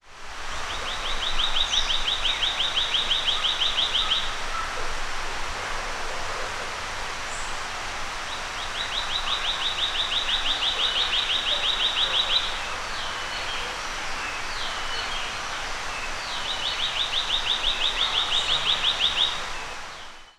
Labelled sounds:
Scrub Greenlet (Hylophilus flavipes)
- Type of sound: song
- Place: Laguna Tabacal, Colombia
- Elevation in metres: 1200